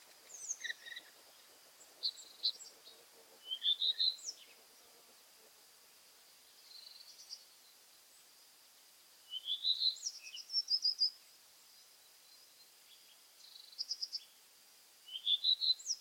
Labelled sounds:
Semicollared Flycatcher (Ficedula semitorquata)
- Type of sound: song